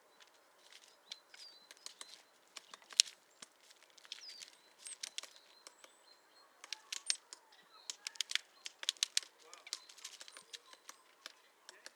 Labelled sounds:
Great Spotted Woodpecker (Dendrocopos major)
- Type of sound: pecking